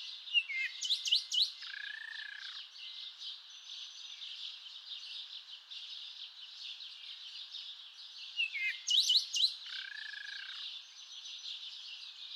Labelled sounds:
Blue Mockingbird (Melanotis caerulescens)
- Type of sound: song